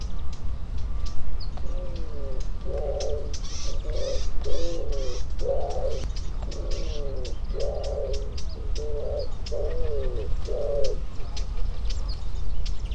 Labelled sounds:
Common Wood Pigeon (Columba palumbus)
- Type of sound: song
- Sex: male
- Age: adult
- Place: Paphos, Paphos, Cyprus
- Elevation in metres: 0
- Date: 2024-04-05 08:00
- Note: Wingbeats and begging juvenile also within